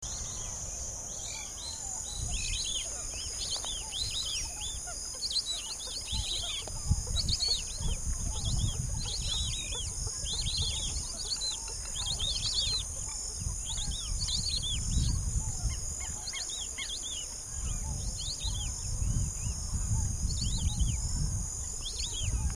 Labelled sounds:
White-faced Whistling Duck (Dendrocygna viduata)
- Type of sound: Call
- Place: Dianópolis, Tocantins State, Brazil
- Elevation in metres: 600
- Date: 2008-05-22 09:30